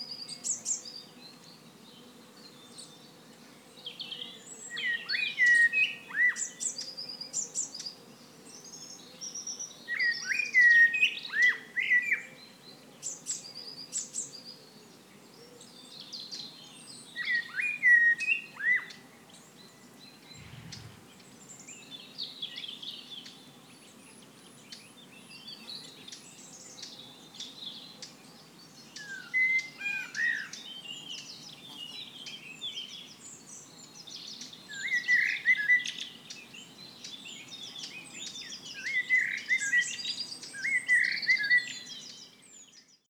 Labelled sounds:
Common Blackbird (Turdus merula)
- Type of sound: song